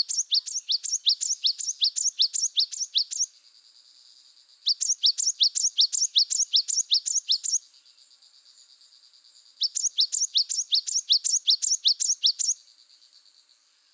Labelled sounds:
Japanese Tit (Parus minor)
- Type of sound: song